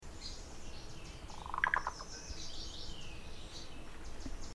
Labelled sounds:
Black-billed Cuckoo (Coccyzus erythropthalmus)
- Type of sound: call
- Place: Finger Lakes National Forest, New York, United States
- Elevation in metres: 550
- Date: 2018-06-16 08:30